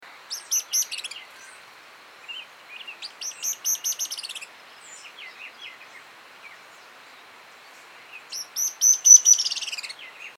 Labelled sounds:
Line-cheeked Spinetail (Cranioleuca antisiensis)
- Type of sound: song
- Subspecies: antisiensis
- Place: Yunguilla NR, Azuay, Ecuador
- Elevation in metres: 1800
- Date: 2018-04-06